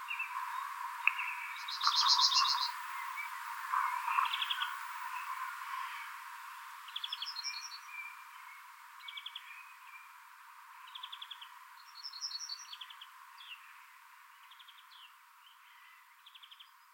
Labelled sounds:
Yellowhammer (Emberiza citrinella)